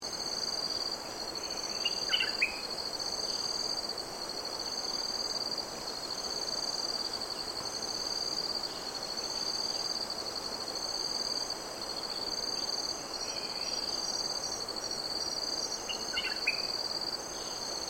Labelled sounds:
Stripe-throated Bulbul (Pycnonotus finlaysoni)
- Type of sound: song
- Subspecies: finlaysoni
- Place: Perak; Bukit Kinta, Sungai Pacat, Malaysia
- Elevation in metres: 150
- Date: 2009-11-23
- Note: Previously published on AVoCet as AV10541. Certainty: 100%. ID determined by: not specifically indicated; recordist normally sees birds recorded and indicates if any question; matches XC cuts. GPS: estimate from Google Earth